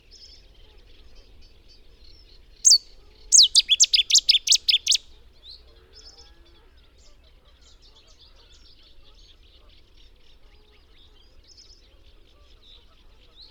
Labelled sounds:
Cetti's Warbler (Cettia cetti)
- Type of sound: song
- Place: Mendip District, Somerset, England, United Kingdom
- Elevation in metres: 0
- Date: 2017-05-14 06:33
- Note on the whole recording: Cetti's warbler song ... not filtered ... parabolic ... background noise